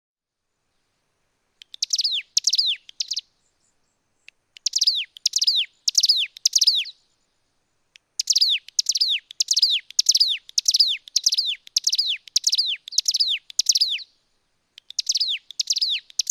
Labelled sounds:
Brown Prinia (Prinia polychroa)
- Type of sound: call, song
- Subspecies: polychroa
- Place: Gunung Halimun-Salak National Park, West Java, Indonesia
- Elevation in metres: 1600
- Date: 2023-01-02 12:30